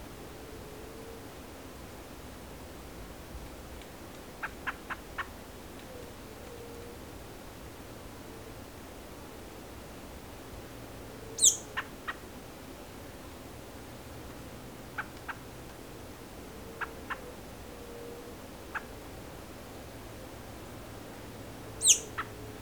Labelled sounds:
Rufous-bellied Thrush (Turdus rufiventris)
- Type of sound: call